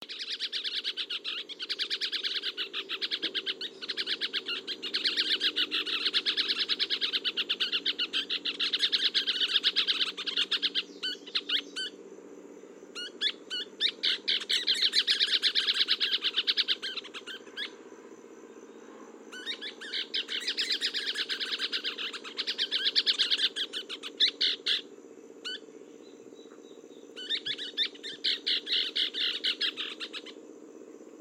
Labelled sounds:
Rusty-backed Spinetail (Cranioleuca vulpina)
- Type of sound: call
- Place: Bom Jesus da Lapa, Bahia, Brazil
- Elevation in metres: 420
- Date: 2017-03-28 16:00